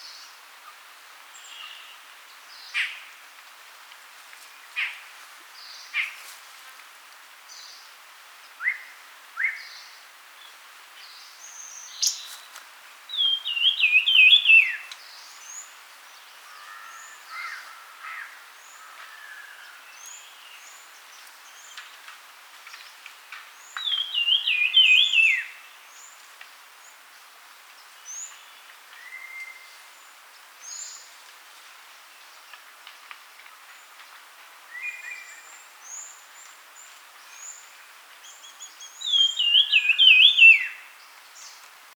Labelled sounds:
Brown-cheeked Fulvetta (Alcippe poioicephala)
- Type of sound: song